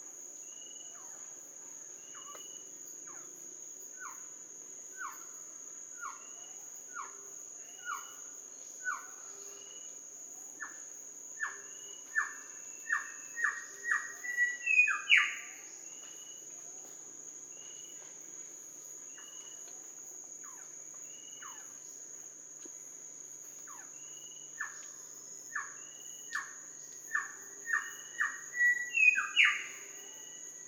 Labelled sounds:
Black-chinned Whistler (Pachycephala mentalis)
- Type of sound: song